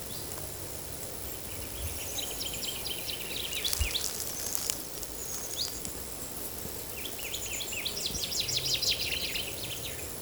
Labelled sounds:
Common Chaffinch (Fringilla coelebs)
- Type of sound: song